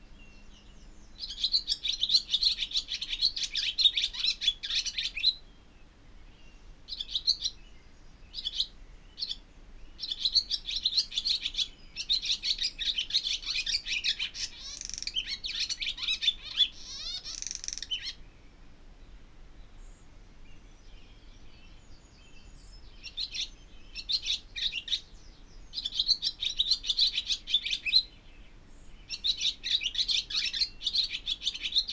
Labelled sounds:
Barn Swallow (Hirundo rustica)
- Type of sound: song